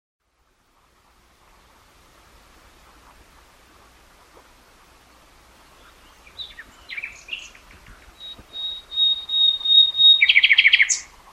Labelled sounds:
Common Nightingale (Luscinia megarhynchos)
- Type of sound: song
- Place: Lippitte, Strelcha, Pazardzhik Province, Bulgaria
- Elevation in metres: 480
- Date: 2015-06-07 17:20